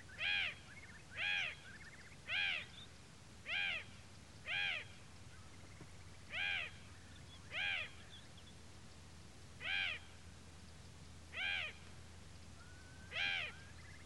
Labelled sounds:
Northern Raven (Corvus corax)
- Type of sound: call